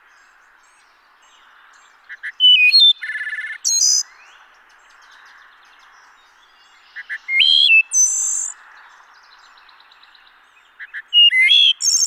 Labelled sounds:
Wood Thrush (Hylocichla mustelina)
- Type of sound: song